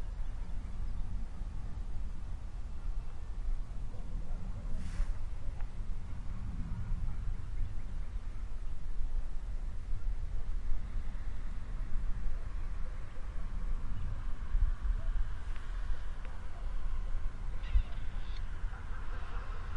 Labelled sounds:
Grey Partridge (Perdix perdix)
- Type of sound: call